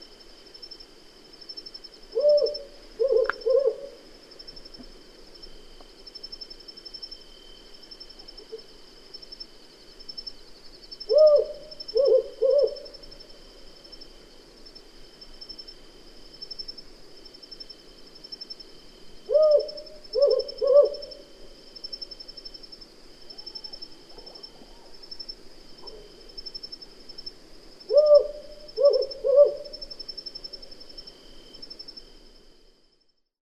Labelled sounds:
Desert Owl (Strix hadorami)